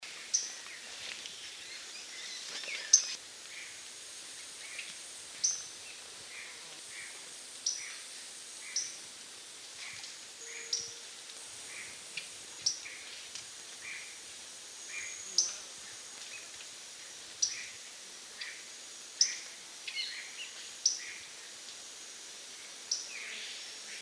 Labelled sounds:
Whiskered Myiobius (Myiobius barbatus)
- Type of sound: call
- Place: Estação Ecológica de Murici, Murici, Alagoas, Brazil
- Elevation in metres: 540
- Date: 2007-04-17 9:54
- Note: DCB 576-6Bd